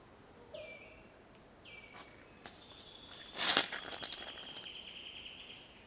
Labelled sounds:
Tawny-winged Woodcreeper (Dendrocincla anabatina)
- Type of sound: call
- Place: Reserva El Jaguar, Jinotega, Nicaragua
- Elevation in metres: 1300
- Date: 2017-03-06 16:30
- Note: Recording unmodified, from dense forest. First two clear whistled notes believed to be Tawny Woodcreeper, followed by a short trill song of Ruddy Woodcreeper